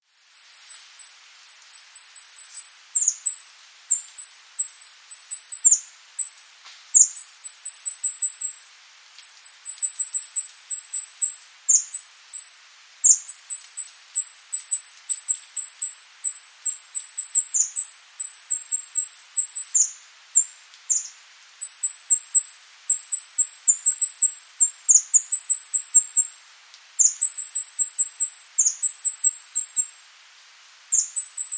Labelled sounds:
Fire-tailed Myzornis (Myzornis pyrrhoura)
- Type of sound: call, subsong
- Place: Pianma road, Nujiang, Yunnan, China
- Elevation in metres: 2900
- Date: 2019-12-28 10:30